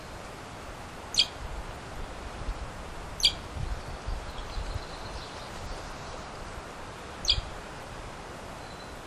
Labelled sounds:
Screaming Cowbird (Molothrus rufoaxillaris)
- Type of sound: call
- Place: Trilha do Talha-Mar, PARNA Lagoa do Peixe, Tavares, Rio Grande do Sul, Brazil
- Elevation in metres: 0
- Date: 2013-10-25 12:00
- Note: In pine grove adjacent to the Lagoa do Peixe